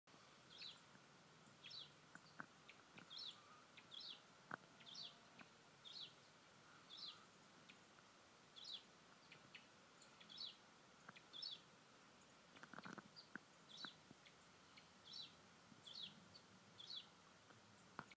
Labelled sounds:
Painted Whitestart (Myioborus pictus)
- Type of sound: call
- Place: Lower Florida Canyon, Pima County, Arizona, United States
- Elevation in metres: 1400
- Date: 2015-12-10 08:30